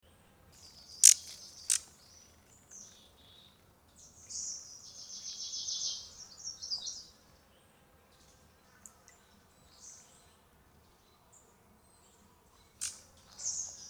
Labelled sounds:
Amethyst-throated Mountaingem (Lampornis amethystinus)
- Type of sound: call
- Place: Volcan Nieve, Jalisco, Mexico
- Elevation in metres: 3000
- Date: 2016-06-10 08:15
- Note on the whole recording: calls from the same bird as in XC330585, given after it left its song perch and was foraging closer to us